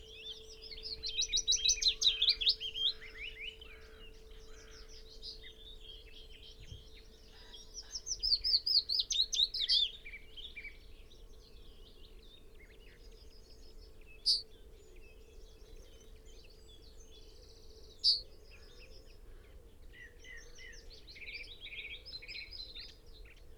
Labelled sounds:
Willow Warbler (Phylloscopus trochilus)
- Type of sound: song
- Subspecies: trochilus
- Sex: male
- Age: adult
- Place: Ryedale District, (near West Lutton), North Yorkshire, England, United Kingdom
- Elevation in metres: 100
- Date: 2020-04-16 07:03